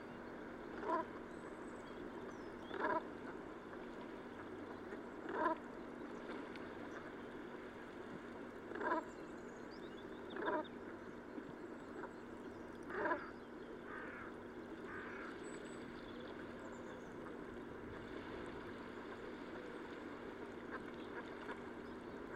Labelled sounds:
Brant Goose (Branta bernicla)
- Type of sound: call
- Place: Plévenon, Côtes-d'Armor, Bretagne, France
- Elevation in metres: 10
- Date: 2021-02-22 12:30